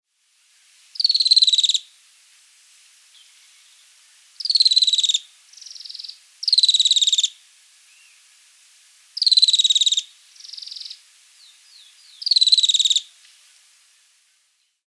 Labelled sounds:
Thorn-tailed Rayadito (Aphrastura spinicauda)
- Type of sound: song
- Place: PN Nahuelbuta, Malleco, IX Region, Chile
- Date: 1999-11-09